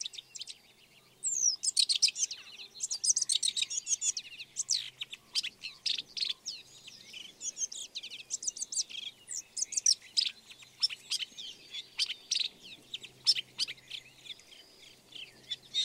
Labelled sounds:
Red-backed Shrike (Lanius collurio)